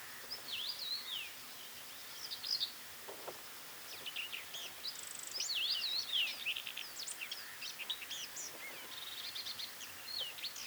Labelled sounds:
Common Rosefinch (Carpodacus erythrinus)
- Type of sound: song
- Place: Tähtvere Parish, Tartu maakond, Estonia
- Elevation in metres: 30
- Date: 2020-07-05 05:00